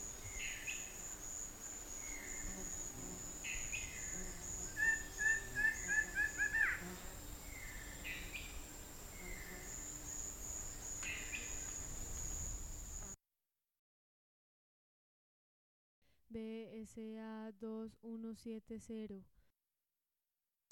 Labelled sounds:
Mouse-colored Antshrike (Thamnophilus murinus)